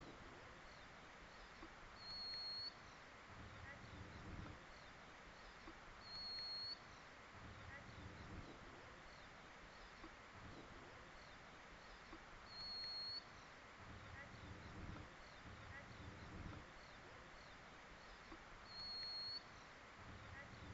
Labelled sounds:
Common Sandpiper (Actitis hypoleucos)
- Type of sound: call
- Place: Ileksky District, Orenburgskaya oblast, Russian Federation
- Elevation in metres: 50
- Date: 2013-07-01 22:30